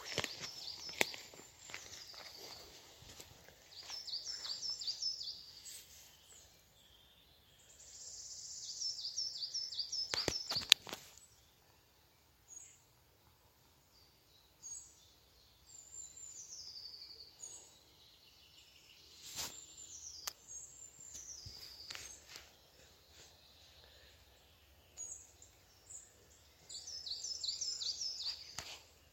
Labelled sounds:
Coal Tit (Periparus ater)
- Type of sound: song